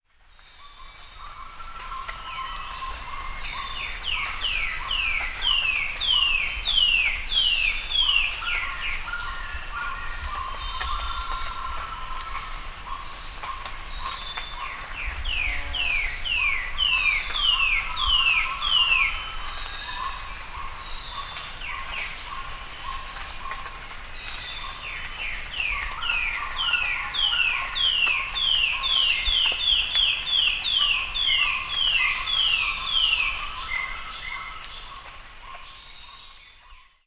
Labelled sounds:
Short-tailed Babbler (Pellorneum malaccense)
- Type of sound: song
- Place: Ulu Segama, Sabah, Borneo, Malaysia
- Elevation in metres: 300